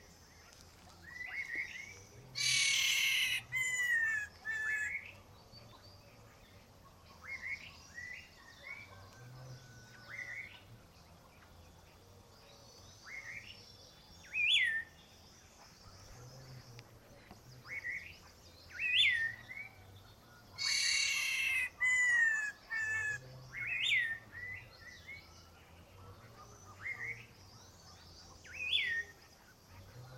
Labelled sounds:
Grey-sided Laughingthrush (Pterorhinus caerulatus)